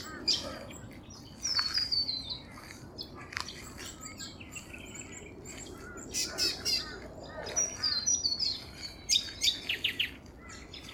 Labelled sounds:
Scarlet Myzomela (Myzomela sanguinolenta)
- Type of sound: song